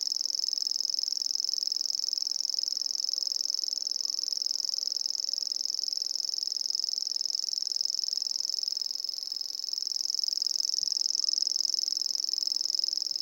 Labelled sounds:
Common Grasshopper Warbler (Locustella naevia)
- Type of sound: song